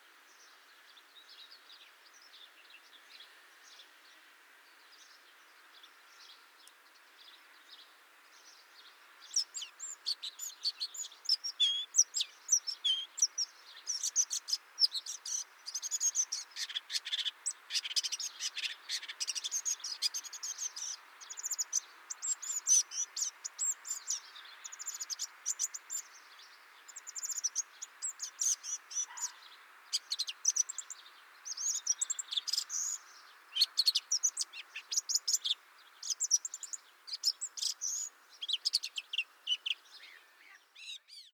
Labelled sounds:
Red-backed Shrike (Lanius collurio)
- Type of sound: song